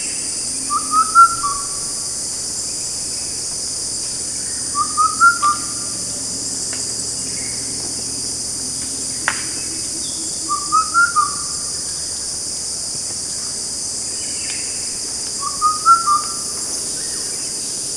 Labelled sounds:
Indian Cuckoo (Cuculus micropterus)
- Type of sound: song
- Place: Manipur NP (aka Mt Harriet) gate, India
- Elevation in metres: 117
- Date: 2022-03-14 07:10